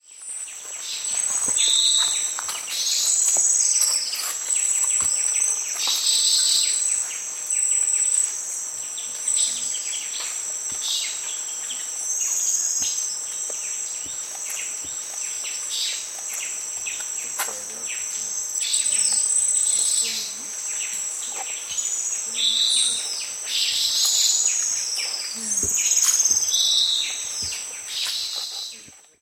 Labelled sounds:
Brown-bellied Stipplethroat (Epinecrophylla gutturalis)
- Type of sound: song
- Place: Montsinéry, sentier du bagne des Annamites, French Guiana
- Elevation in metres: 20
- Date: 2019-08-09 10:30